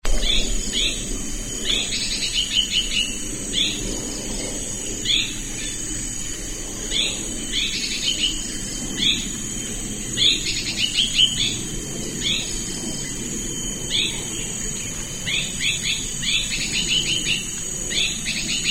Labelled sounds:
Hairy-backed Bulbul (Tricholestes criniger)
- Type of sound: song
- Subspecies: criniger
- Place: Johor, Panti Forest Reserve, Ridge Trail, Malaysia
- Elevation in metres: 50
- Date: 2010-10-25 09:15